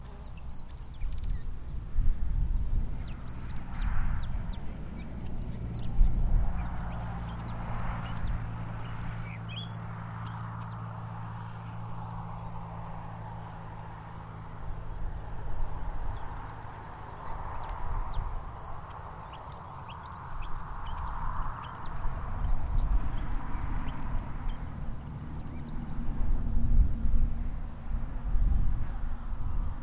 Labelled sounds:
Malachite Sunbird (Nectarinia famosa)
- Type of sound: song
- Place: West Coast National Park, Western Cape, South Africa
- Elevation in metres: 0
- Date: 2014-08-30 15:00
- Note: Male singing with its head bent backward and tail raised, not far from the road leading to the park